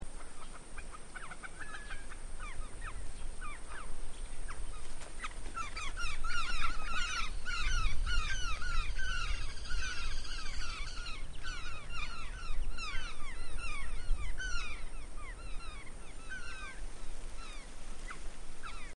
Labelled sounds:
Guira Cuckoo (Guira guira)
- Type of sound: flight call
- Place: Brazil Pantanal Wildlife Center, MT, Brazil
- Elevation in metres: 110
- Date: 2011-08-31 12:00